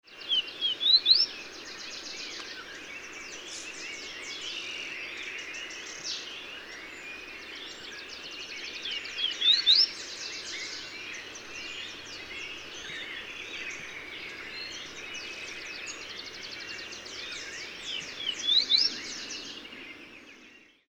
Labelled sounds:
Golden-crowned Warbler (Basileuterus culicivorus)
- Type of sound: song
- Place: San Sebastián, Jalisco, Mexico
- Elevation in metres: 1600
- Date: 2015-05-27 07:00